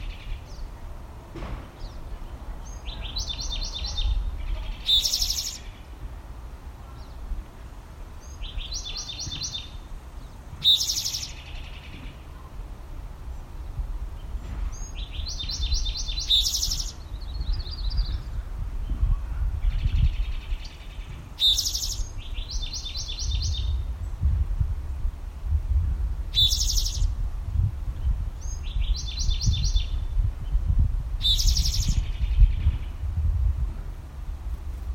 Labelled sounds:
Spotted Towhee (Pipilo maculatus)